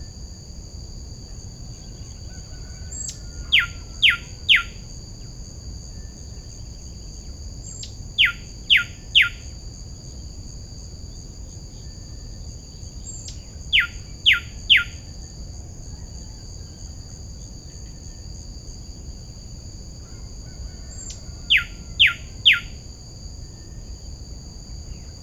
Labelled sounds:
Buff-breasted Wren (Cantorchilus leucotis)
- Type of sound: song